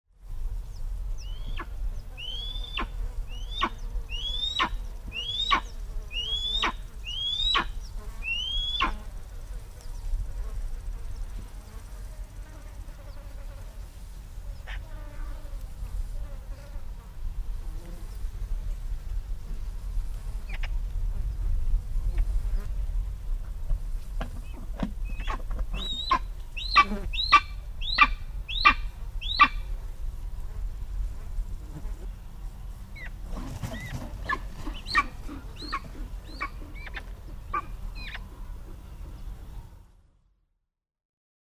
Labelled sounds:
Eastern Imperial Eagle (Aquila heliaca)
- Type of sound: begging call, call, flight call
- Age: juvenile
- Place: Kiskunhalas, Kiskunhalas District, Bács-Kiskun, Hungary
- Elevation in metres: 130
- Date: 2020-08-14 08:00